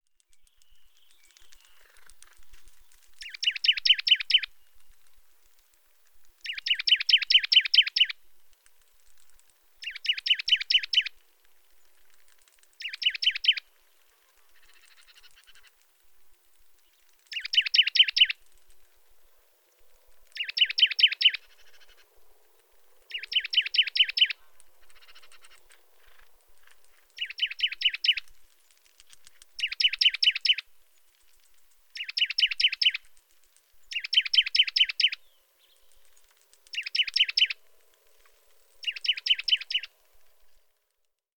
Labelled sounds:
Juniper Titmouse (Baeolophus ridgwayi)
- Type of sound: song
- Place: Little Firehole Road, Flaming Gorge NRA, Wyoming, United States
- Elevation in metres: 1645
- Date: 2008-06-29 09:49
- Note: The tiny ticking noises are from small cicadas. The gunshots are from a local firing range